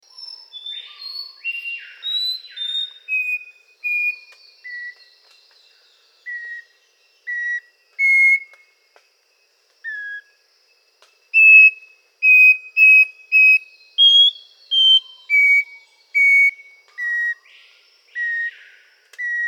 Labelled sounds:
Southern Nightingale-Wren (Microcerculus marginatus)
- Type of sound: song
- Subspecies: marginatus
- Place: Cristalino Jungle Lodge, MT, Brazil
- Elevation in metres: 250
- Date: 2009-08-20 08:00